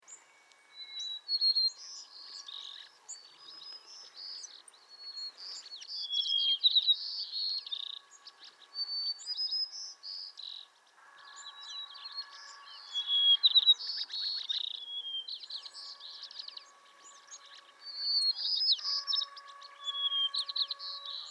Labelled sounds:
White-crowned Sparrow (Zonotrichia leucophrys)
- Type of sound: call, song, subsong
- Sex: male
- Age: adult
- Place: Whitewater Draw WA, near McNeal, Cochise Co, Arizona, United States
- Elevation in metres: 1200
- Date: 2022-10-20 16:15
- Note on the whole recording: dispersed White-crown flock, mic moved over 180 degrees, most seen were immature gambelii (no adults seen), plus2 adult and 6 immature oriantha; I interjected partial annotations, removed later, when I knew a specific bird that was singing; migrant or wintering birds here; irritating sounds of pivot agriculture equipment; some gambelii singing and I could have missed seeing adults, so not necessarily subsong; songs ending at 1:40 were subsong of an immature oriantha; songs leading up to 3:09 from an adult oriantha while feeding on Amaranthus